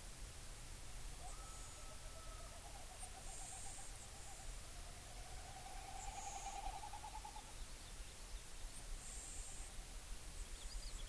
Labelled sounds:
Wilson's Snipe (Gallinago delicata)